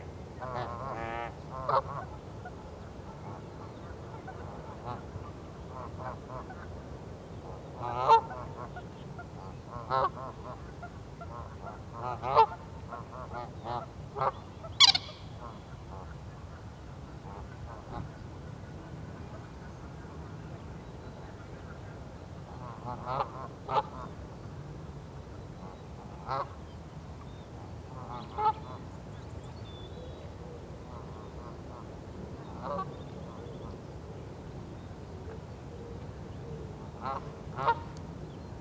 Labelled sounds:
Canada Goose (Branta canadensis)
- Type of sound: call